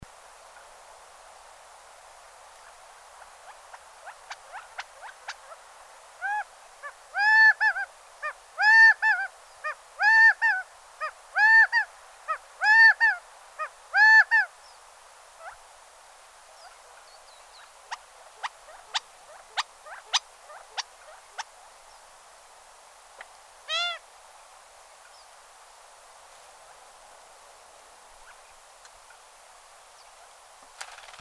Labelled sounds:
Gambel's Quail (Callipepla gambelii)
- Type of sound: call
- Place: Yucca Valley, San Bernardino County, California, United States
- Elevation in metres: 1300
- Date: 1999-04-24 9:35